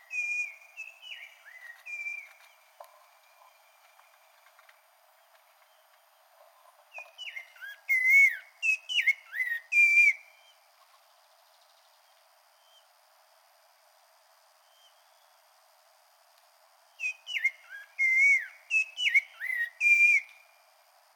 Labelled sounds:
Nava's Wren (Hylorchilus navai)
- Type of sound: song
- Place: La Esmeralda, Santa María Chimalapa, Oaxaca, Mexico
- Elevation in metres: 120
- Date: 2021-12-19 09:00